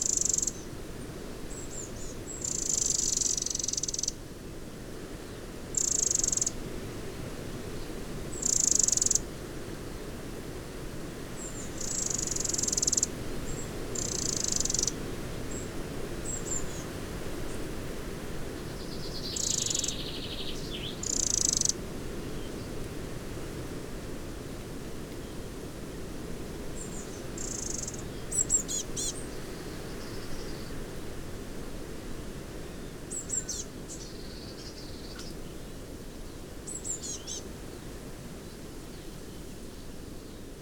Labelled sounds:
Eurasian Wren (Troglodytes troglodytes)
- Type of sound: call